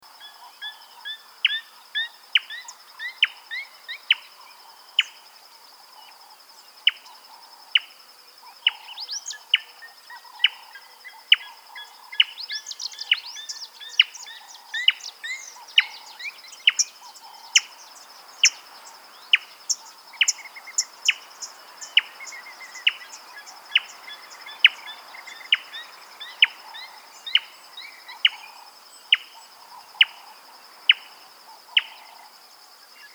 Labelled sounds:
Grey Wren-Warbler (Calamonastes simplex)
- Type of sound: call
- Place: Road past Engikaret, Monduli, Arusha Region, Tanzania
- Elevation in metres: 1400
- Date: 2017-11-13 08:31